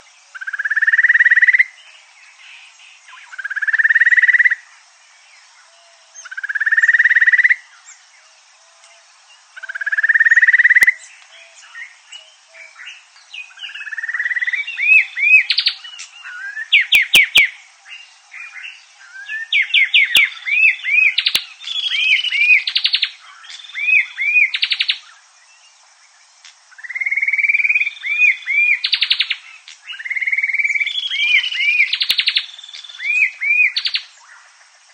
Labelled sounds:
Grey-capped Warbler (Eminia lepida)
- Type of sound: advertising
- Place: Paraa, Murchinson Falls National Park, NW Uganda, Uganda
- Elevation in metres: 800
- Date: 2011-07-12 18:53